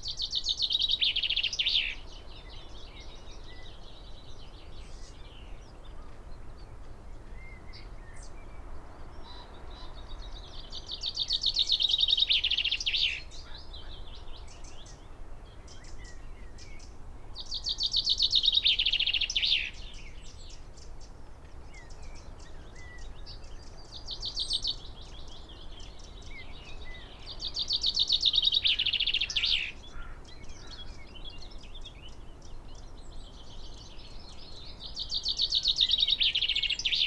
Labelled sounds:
Common Chaffinch (Fringilla coelebs)
- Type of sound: song